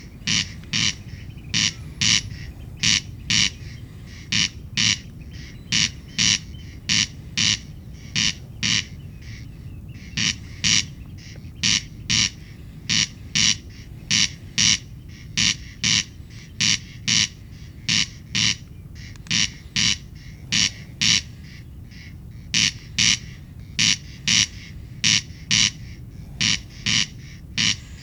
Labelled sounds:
Corn Crake (Crex crex)
- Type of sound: call
- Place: Vallay Island, Na h-Eileanan an Iar, Scotland, United Kingdom
- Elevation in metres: 0
- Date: 2022-05-15 5:29
- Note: Bird calling from right outside my tent, pardon my snoring. Tidal island covered in early machair. No edits. Zoom F3 + NTG5